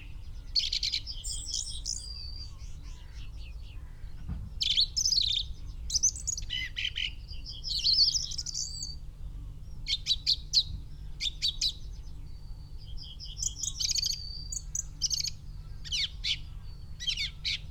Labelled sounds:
Song Thrush (Turdus philomelos)
- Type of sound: song